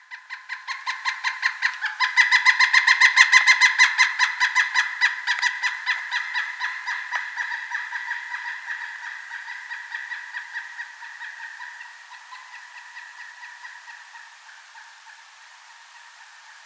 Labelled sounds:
Pileated Woodpecker (Dryocopus pileatus)
- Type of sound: call
- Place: Huckleberry Lookout Trail, GNP, Flathead County, Montana, United States
- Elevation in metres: 1200
- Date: 2017-10-19 14:00